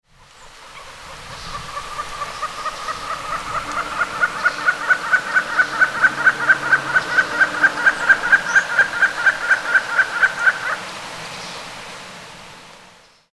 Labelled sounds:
Grey-headed Kite (Leptodon cayanensis)
- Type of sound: canto
- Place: Pindobas IV, Conceicao do Castelo-ES, Espírito Santo, Brazil
- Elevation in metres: 1060
- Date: 2017-07-14 12:45
- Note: habitat:Mata Atlântica - altitude; recorder:Sony PCM-M10; microphone:Sennheiser ME-066; volume setting:7.; weather:Nublado